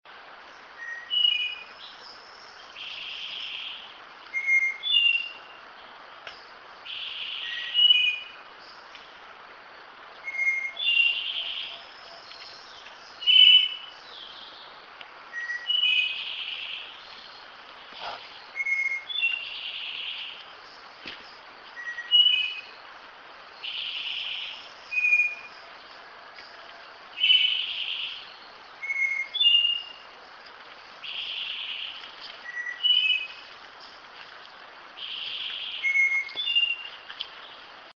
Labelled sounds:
Speckled Nightingale-Thrush (Catharus maculatus)
- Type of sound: song
- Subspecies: maculatus
- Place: Puerto Minero, Cordillera del Cóndor (Zamora Chinchipe), Ecuador
- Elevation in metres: 1400
- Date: 2008-01-15 09:00